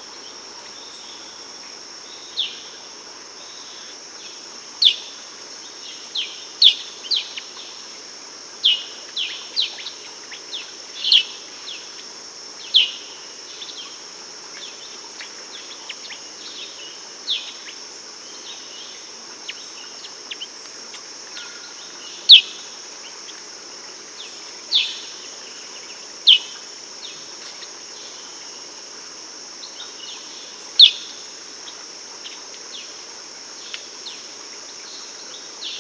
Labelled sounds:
Black-headed Bulbul (Brachypodius melanocephalos)
- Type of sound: call